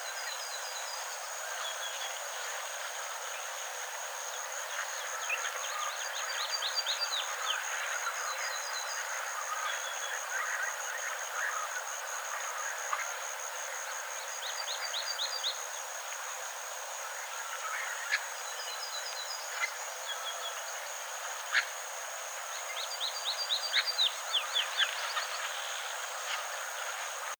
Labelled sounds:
Morelet's Seedeater (Sporophila morelleti)
- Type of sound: song